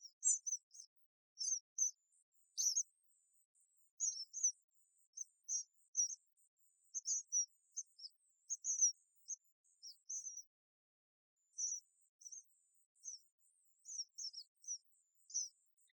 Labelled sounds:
House Sparrow (Passer domesticus)
- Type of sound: begging call